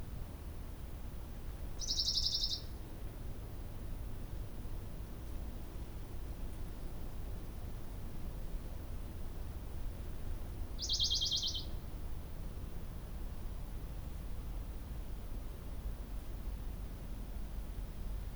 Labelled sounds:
Western Bonelli's Warbler (Phylloscopus bonelli)
- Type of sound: song